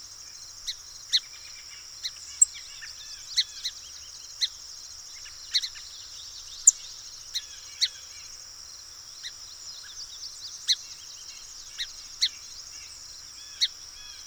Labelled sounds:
Song Sparrow (Melospiza melodia)
- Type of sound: alarm call